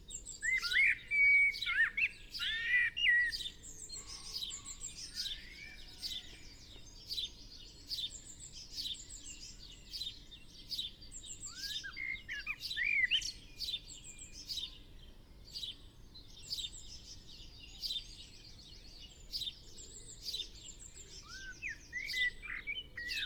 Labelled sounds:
Common Blackbird (Turdus merula)
- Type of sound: song